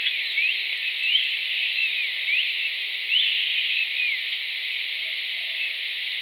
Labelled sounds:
Black-winged Kite (Elanus caeruleus)
- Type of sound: call, duet, flight call
- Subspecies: vociferus
- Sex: female, male
- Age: adult
- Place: Peninsular Malaysia (Sg Balang), Johor, Malaysia
- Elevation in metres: 0
- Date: 2022-11-27 10:00